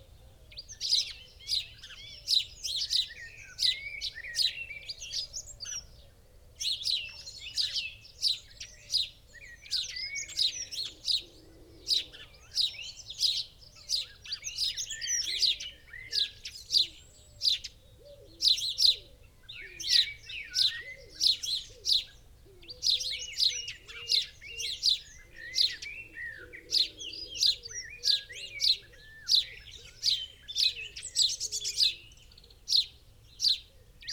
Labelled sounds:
Dunnock (Prunella modularis)
- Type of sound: song